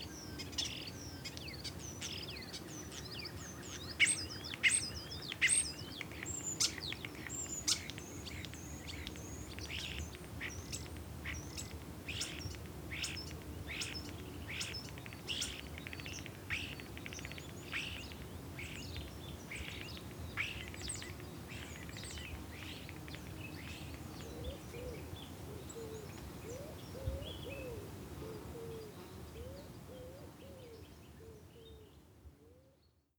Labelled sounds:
Common Starling (Sturnus vulgaris)